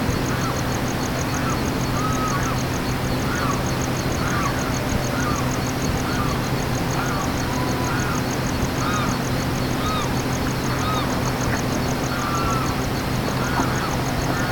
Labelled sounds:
Limpkin (Aramus guarauna)
- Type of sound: call
- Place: Quintana Roo, Coba Ruins, Mexico
- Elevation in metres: 20
- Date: 1989-02-19
- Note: Pre-dawn calls